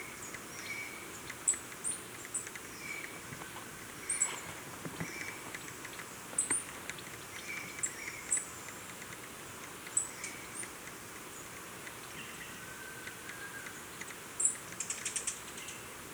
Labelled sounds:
Superciliaried Hemispingus (Thlypopsis superciliaris)